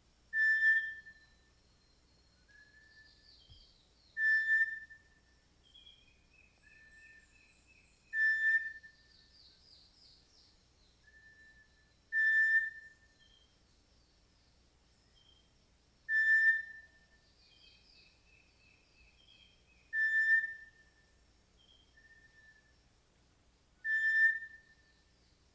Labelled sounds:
Cinereous Tinamou (Crypturellus cinereus)
- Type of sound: song